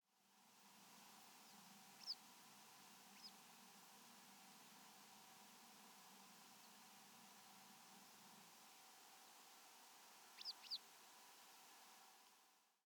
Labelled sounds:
Western Yellow Wagtail (Motacilla flava)
- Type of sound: nocturnal flight call
- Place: Panazol, Haute-Vienne, Nouvelle-Aquitaine, France
- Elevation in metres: 300
- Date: 2021-09-17 01:49